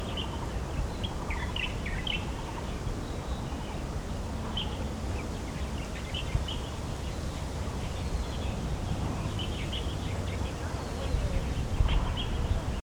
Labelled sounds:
Light-vented Bulbul (Pycnonotus sinensis)
- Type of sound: song
- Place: Shihmen Reservoir, Taoyuan City, Taiwan
- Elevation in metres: 150
- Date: 2018-02-23 11:33